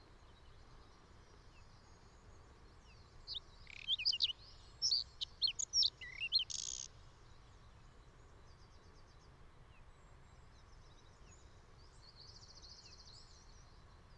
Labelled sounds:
Whinchat (Saxicola rubetra)
- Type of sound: song
- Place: Turlough Hill, Wicklow, County Wicklow, Ireland
- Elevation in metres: 700
- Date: 2022-05-07 08:30